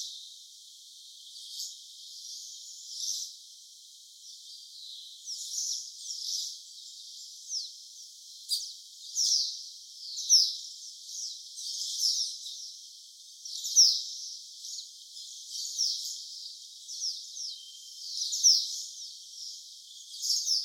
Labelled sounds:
Mascarene Martin (Phedina borbonica)
- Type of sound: flight call